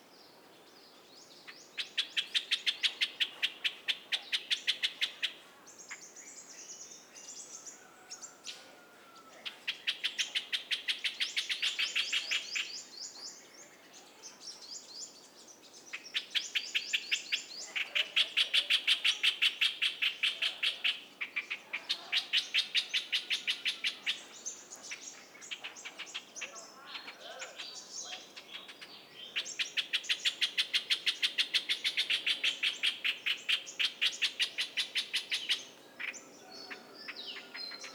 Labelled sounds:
Streak-eared Bulbul (Pycnonotus conradi)
- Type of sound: call
- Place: Bang Kachao, Samut Prakan, Thailand
- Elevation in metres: 0
- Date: 2019-05-16 14:43